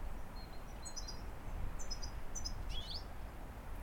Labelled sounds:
European Goldfinch (Carduelis carduelis)
- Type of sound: call
- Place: Isle of Rum, Scotland, United Kingdom
- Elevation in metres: 10
- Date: 2021-01-31 00:00